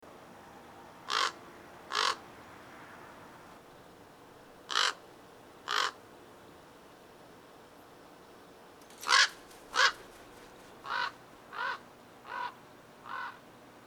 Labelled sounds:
Northern Raven (Corvus corax)
- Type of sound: call, wingbeats
- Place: Telluride, San Miguel County, Colorado, United States
- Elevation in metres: 2700
- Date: 2014-08-24 10:36